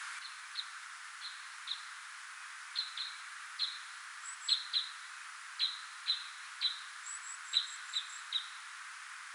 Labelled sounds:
Red Crossbill (Loxia curvirostra)
- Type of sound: flight call
- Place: Siebentischwald, Augsburg, Bavarian Swabia, Bavaria(katta 1), Germany
- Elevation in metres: 500
- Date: 2016-02-14 06:30